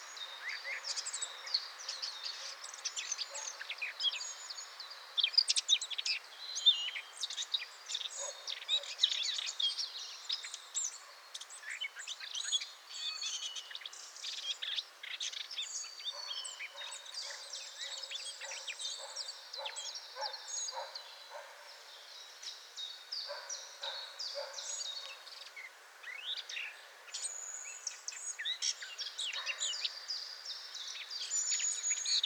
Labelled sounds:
Eurasian Blackcap (Sylvia atricapilla)
- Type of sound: subsong
- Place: Moisson, Yvelines, Île-de-France, France
- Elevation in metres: 30
- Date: 2020-03-14 07:30